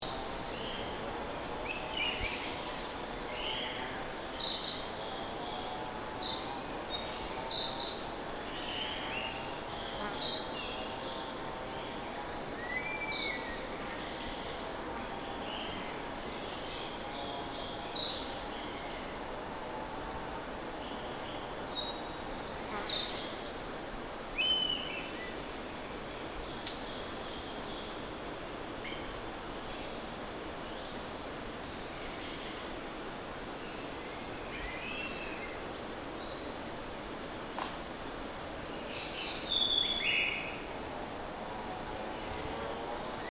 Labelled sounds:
Little Pied Flycatcher (Ficedula westermanni)
- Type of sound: song
- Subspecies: rabori
- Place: Negros; Mt. Canlaon, Philippines
- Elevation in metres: 950
- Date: 2010-04-29
- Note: Previously published on AVoCet as AV10687. Certainty: 100%. ID determined by: not seen; distinctive. GPS: estimate from Google Earth